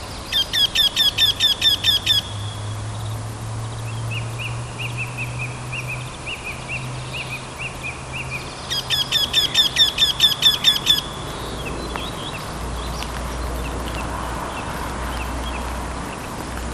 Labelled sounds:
Eurasian Wryneck (Jynx torquilla)
- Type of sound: song
- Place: Finland Vantaa, Helsinki, Uusimaa, Finland
- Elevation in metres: 40
- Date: 2013-05-12 10:00